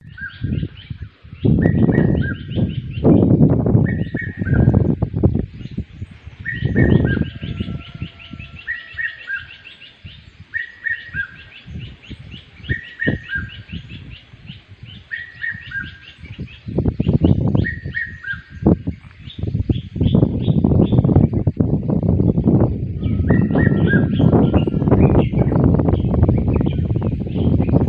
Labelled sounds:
Red-chested Cuckoo (Cuculus solitarius)
- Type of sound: song
- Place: Tarakea, Rombo, Kilimanjaro Region, Tanzania
- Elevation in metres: 1600
- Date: 2020-02-15 10:08
- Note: heard on a fig tree near the tsavo river